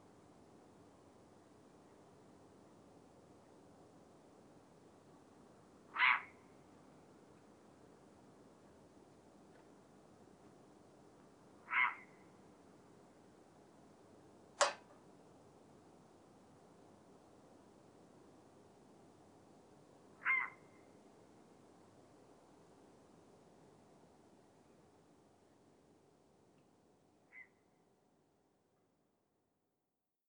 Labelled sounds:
Grey Heron (Ardea cinerea)
- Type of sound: flight call